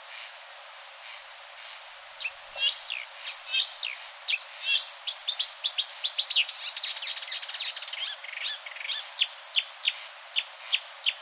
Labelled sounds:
Marsh Warbler (Acrocephalus palustris)